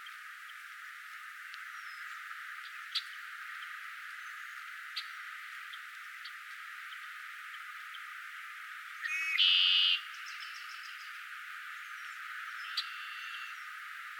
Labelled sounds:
Red-winged Blackbird (Agelaius phoeniceus)
- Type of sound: song